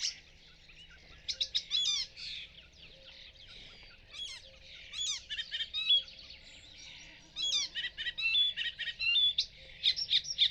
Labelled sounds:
Icterine Warbler (Hippolais icterina)
- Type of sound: song